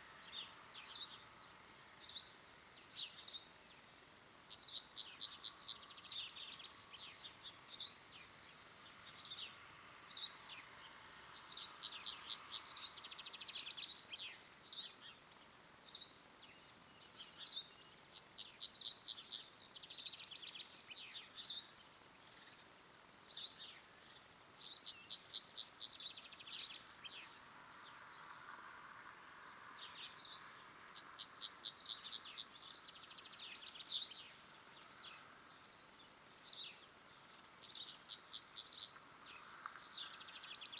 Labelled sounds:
Yellowhammer (Emberiza citrinella)
- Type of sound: song